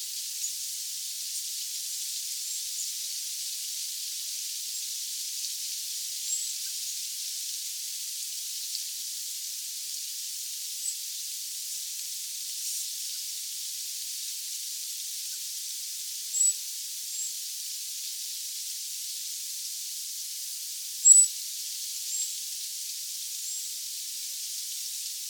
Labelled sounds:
Common Blackbird (Turdus merula)
- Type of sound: call